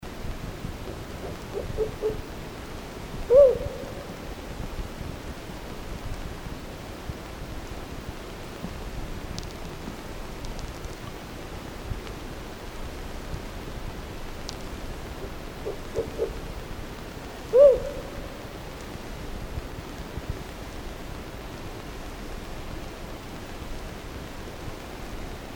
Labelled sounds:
Rufous-banded Owl (Strix albitarsis)
- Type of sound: song
- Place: Imbabura: 10 km NW Cuellaje, Cord. de Toisan, Ecuador
- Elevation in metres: 3050
- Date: 1991-09-15 19:38